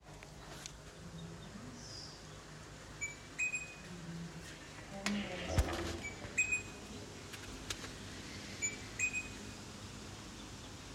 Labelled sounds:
Eastern Rosella (Platycercus eximius)
- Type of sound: call
- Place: Port Macquarie, Port Macquarie-Hastings Council, New South Wales, Australia
- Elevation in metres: 30
- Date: 2022-10-17 17:00